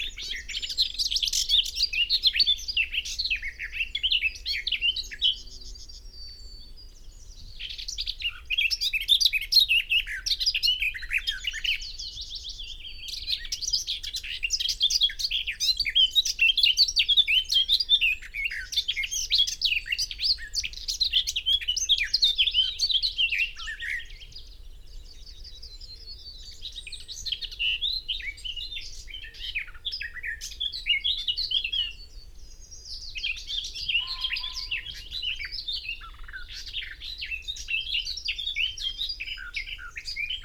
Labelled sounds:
Garden Warbler (Sylvia borin)
- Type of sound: song
- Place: Ryedale District (near West Lutton), North Yorkshire, England, United Kingdom
- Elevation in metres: 90
- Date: 2018-05-14 07:17
- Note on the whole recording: Garden warbler song ... not filtered ... parabolic ... background noise ... a wondrous jumble of song